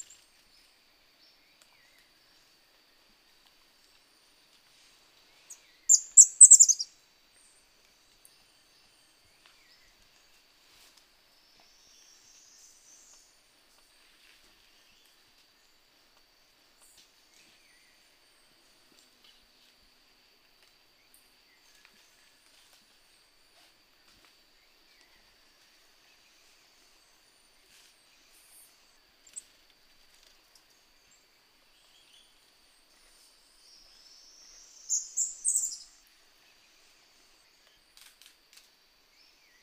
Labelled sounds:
Roraiman Flycatcher (Myiophobus roraimae)